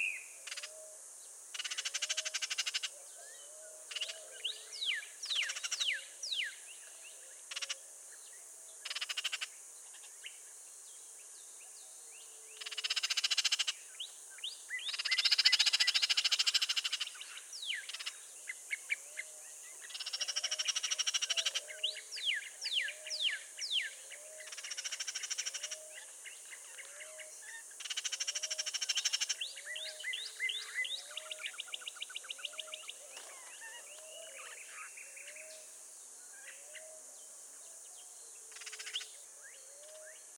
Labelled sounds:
Streak-backed Oriole (Icterus pustulatus)
- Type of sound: call